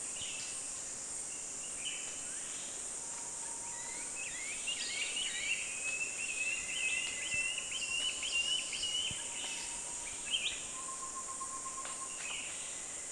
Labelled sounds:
Dusky Broadbill (Corydon sumatranus)
- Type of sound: call
- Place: Ban Krang, KM 15-18, Kaeng Krachan NP, Phetchaburi, Thailand
- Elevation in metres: 320
- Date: 2014-03-14 08:00
- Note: 3 birds high in canopy